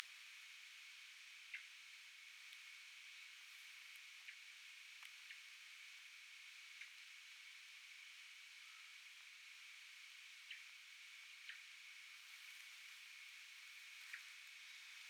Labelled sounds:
Hermit Thrush (Catharus guttatus)
- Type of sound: call
- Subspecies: auduboni
- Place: Well Gulch Trail, Lory State Park, Larimer County, Colorado, United States
- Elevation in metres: 1800
- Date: 2017-09-21 19:00
- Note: In a ravine in Ponderosa Pine forest, lower foothills. Amplified and filtered recording. Soft "churt" calls from a couple of birds mid-story in a pine after sunset